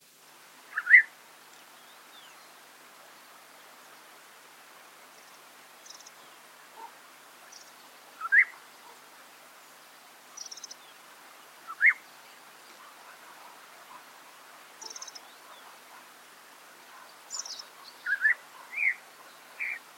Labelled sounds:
Black-streaked Scimitar Babbler (Erythrogenys gravivox)
- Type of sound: call
- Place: Qinghai; Nanqian Forest, China
- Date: 2005-06-13